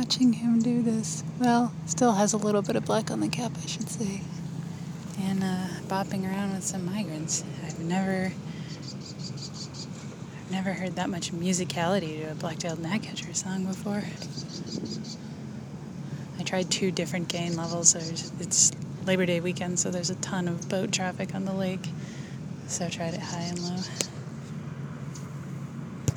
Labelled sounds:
Black-tailed Gnatcatcher (Polioptila melanura)
- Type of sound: song